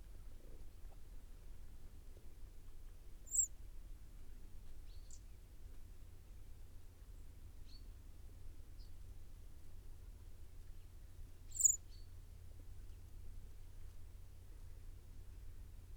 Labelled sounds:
Common Blackbird (Turdus merula)